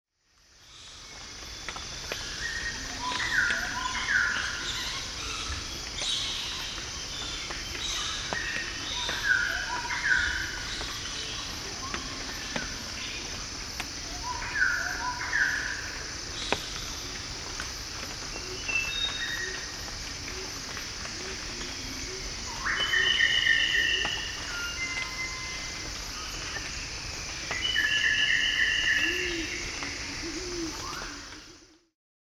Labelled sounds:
Rusty Pitohui (Pseudorectes ferrugineus)
- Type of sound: song
- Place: near Malagufuk, Klasow Valley, Sorong, Papua Barat, Indonesia
- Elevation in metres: 100
- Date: 2019-08-20 07:30